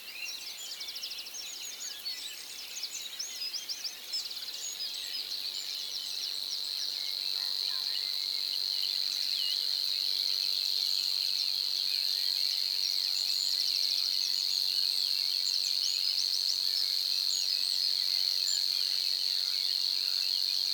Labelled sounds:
Savi's Warbler (Locustella luscinioides)